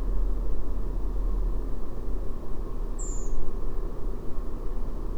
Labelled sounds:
Redwing (Turdus iliacus)
- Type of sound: nocturnal flight call
- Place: Rosslare Harbour, Wexford, County Wexford, Ireland
- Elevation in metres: 20
- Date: 2022-10-23 23:00